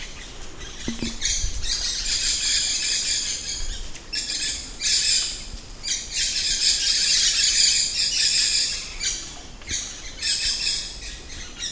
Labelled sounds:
Duchess Lorikeet (Charmosynoides margarethae)
- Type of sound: call
- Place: Kieta, Autonomous Region of Bougainville, Papua New Guinea
- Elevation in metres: 10
- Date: 2014-06-09 13:00